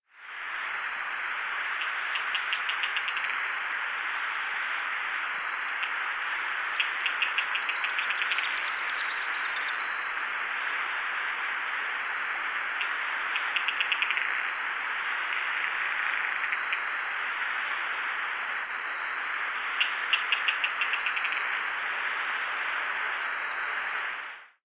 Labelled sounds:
Red-crested Cotinga (Ampelion rubrocristatus)
- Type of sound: call
- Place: Páramo del Zumbador, Tachira, Venezuela
- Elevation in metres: 2500
- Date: 1996-12-19 06:00
- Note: ID certainty 100%. (Archiv. tape 49 side A track 18 seq. A)